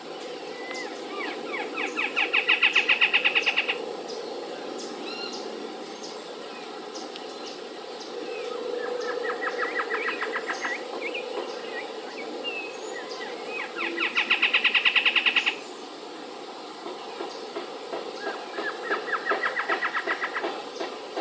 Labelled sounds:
Black-headed Trogon (Trogon melanocephalus)
- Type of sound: song
- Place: Paso de Cedro, Actopan, Veracruz, Mexico
- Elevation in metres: 20
- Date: 2020-12-11 07:30